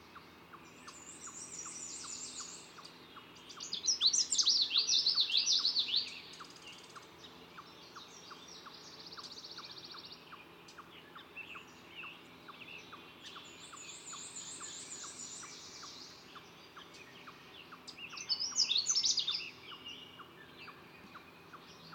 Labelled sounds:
Canada Warbler (Cardellina canadensis)
- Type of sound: song
- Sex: male
- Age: adult
- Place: Lancy Brook Wetlands Brookline / Mason, Hillsborough County, New Hampshire, United States
- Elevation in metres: 110
- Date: 2021-05-24 06:30